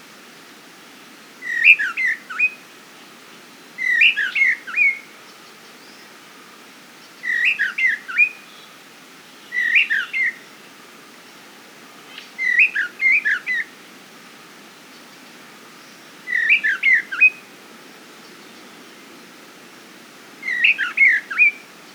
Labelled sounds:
Red-capped Robin-Chat (Cossypha natalensis)
- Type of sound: song